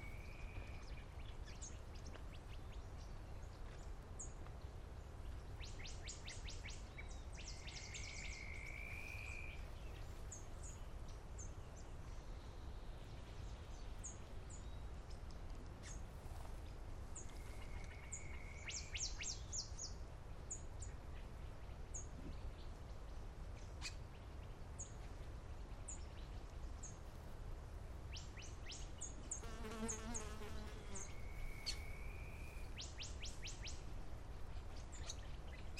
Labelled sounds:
Stripe-headed Antpitta (Grallaria andicolus)
- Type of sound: song